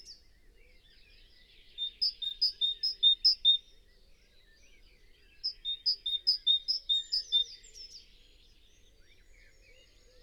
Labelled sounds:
Great Tit (Parus major)
- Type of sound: song